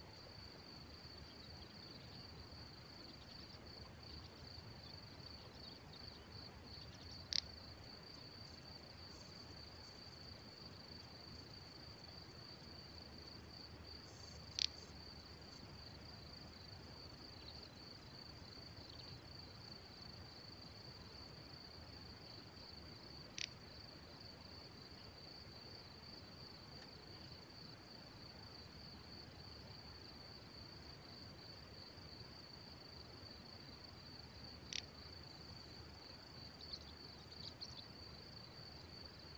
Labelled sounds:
Little Bustard (Tetrax tetrax)
- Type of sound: song